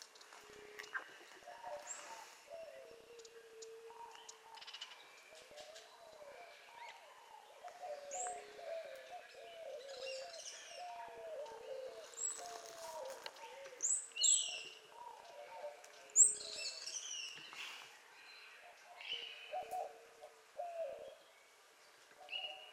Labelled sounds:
Rufous-backed Thrush (Turdus rufopalliatus)
- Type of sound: call